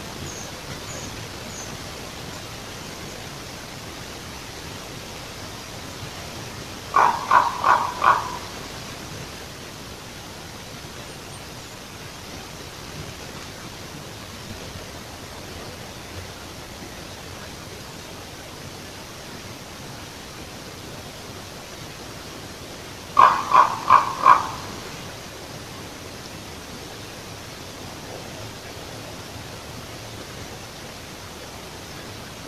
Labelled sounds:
Northern Raven (Corvus corax)
- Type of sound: call